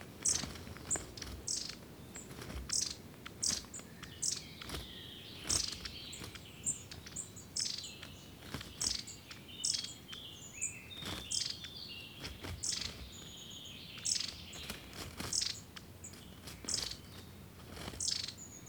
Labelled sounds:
Long-tailed Tit (Aegithalos caudatus)